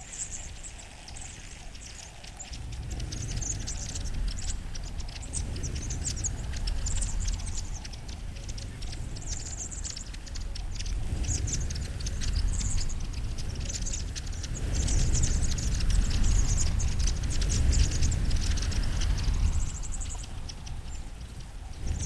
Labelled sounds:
White-winged Widowbird (Euplectes albonotatus)
- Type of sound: call